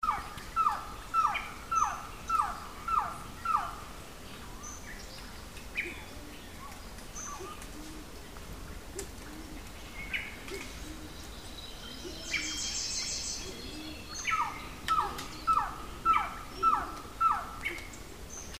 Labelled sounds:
Mountain Trogon (Trogon mexicanus)
- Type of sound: song
- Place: Montitlán, Cuauhtémoc Municipality, Colima, Colima, Mexico
- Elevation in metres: 2000
- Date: 2021-04-18 10:00
- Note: hábitat de pino-encino